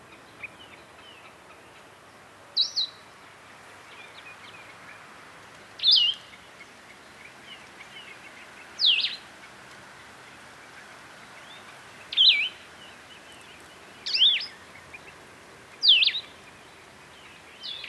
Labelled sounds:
Blue-headed Vireo (Vireo solitarius)